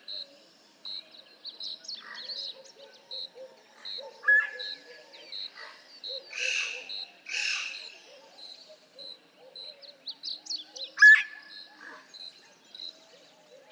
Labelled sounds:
Elegant Quail (Callipepla douglasii)